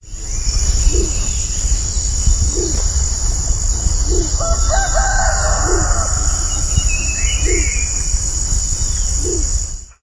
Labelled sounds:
Yellow-breasted Fruit Dove (Ptilinopus occipitalis)
- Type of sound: call
- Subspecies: incognitus
- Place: Mount Apo, Davao City, Davao del Sur, Davao Region, Philippines
- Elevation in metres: 1500
- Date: 2014-03-03 16:30